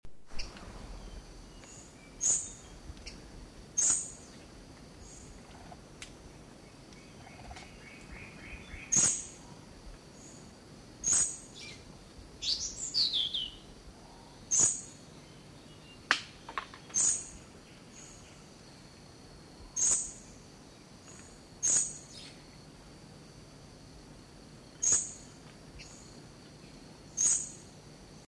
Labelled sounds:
Yellow-billed Lorikeet (Neopsittacus musschenbroekii)
- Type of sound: call
- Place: Lake Habbema trek, Snow Mountains, Papua, Indonesia
- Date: 2002-06-15 11:00